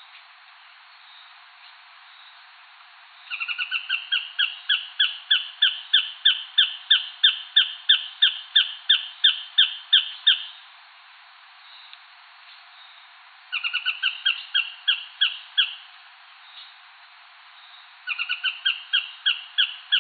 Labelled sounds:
Choco Tapaculo (Scytalopus chocoensis)
- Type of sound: song